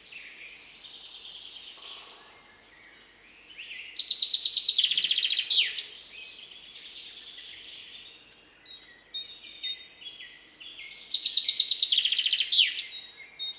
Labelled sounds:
Common Chaffinch (Fringilla coelebs)
- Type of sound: song